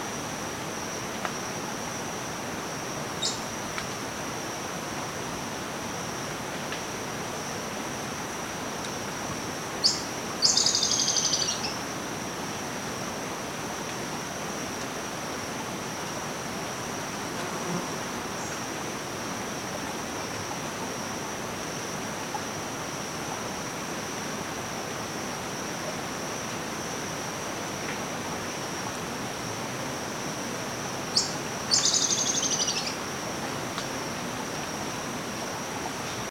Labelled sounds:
Rufous-browed Tyrannulet (Phylloscartes superciliaris)